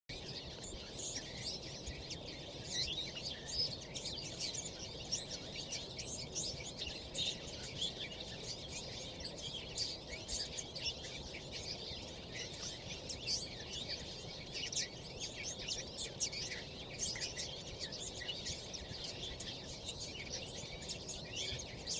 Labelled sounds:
Twite (Linaria flavirostris)
- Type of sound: call
- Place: Dahme-Spreewald (near Heidesee), Brandenburg, Germany
- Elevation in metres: 40
- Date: 2016-12-23 08:56